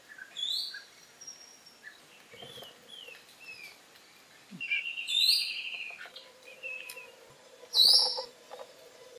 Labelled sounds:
Pink-throated Becard (Pachyramphus minor)
- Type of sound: call
- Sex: male
- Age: adult
- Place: Sinop, Cascalheiras - Mato Grosso, Brazil
- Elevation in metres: 340
- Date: 2022-09-18 9:43
- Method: in the hand